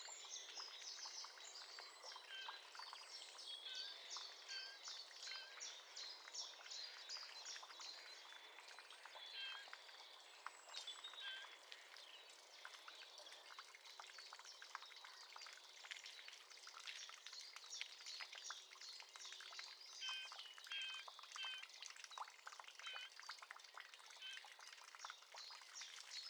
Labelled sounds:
Eurasian Blackcap (Sylvia atricapilla)